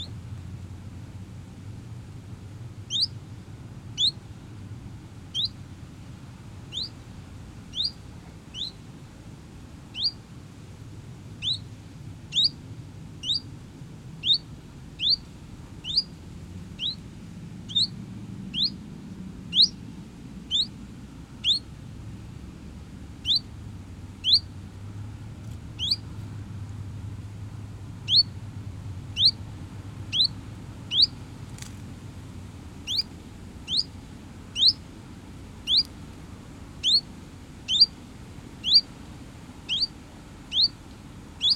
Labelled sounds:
Common Chiffchaff (Phylloscopus collybita)
- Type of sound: call